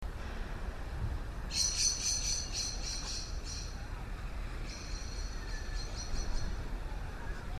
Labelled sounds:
Common Blackbird (Turdus merula)
- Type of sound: flight call
- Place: Ponta da Piedade (near Lagos), Lagos, Faro, Portugal
- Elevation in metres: 20
- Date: 2018-08-29 07:12